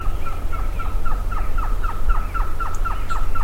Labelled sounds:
Surucua Trogon (Trogon surrucura)
- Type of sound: song
- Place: Estação Ecológica Mata Preta, Abelardo Luz, Santa Catarina, Brazil
- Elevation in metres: 1000
- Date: 2013-10-28 08:00